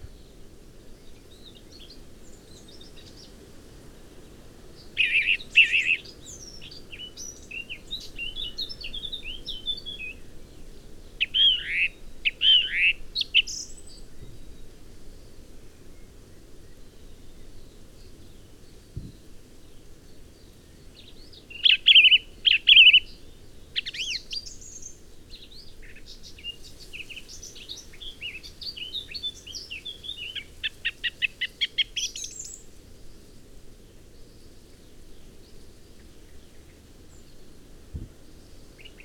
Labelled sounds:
Song Thrush (Turdus philomelos)
- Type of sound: song